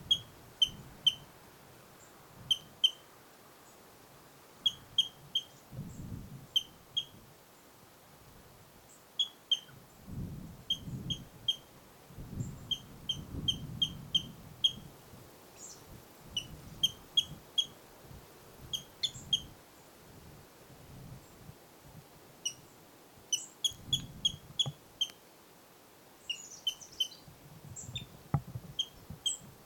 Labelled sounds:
Water Rail (Rallus aquaticus)
- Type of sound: call